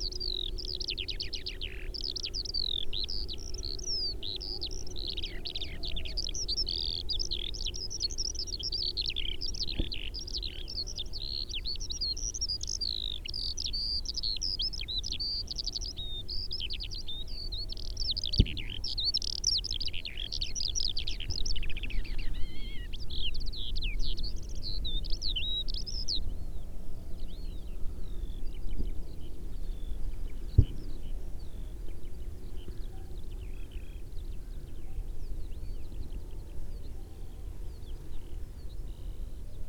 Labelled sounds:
Eurasian Skylark (Alauda arvensis)
- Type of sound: song